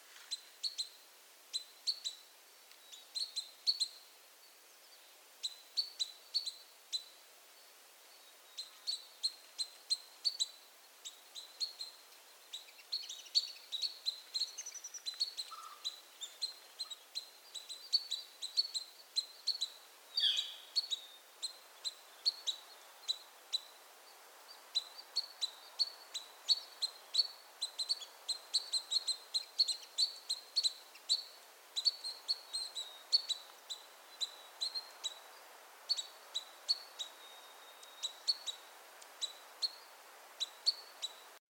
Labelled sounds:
Pygmy Nuthatch (Sitta pygmaea)
- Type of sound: call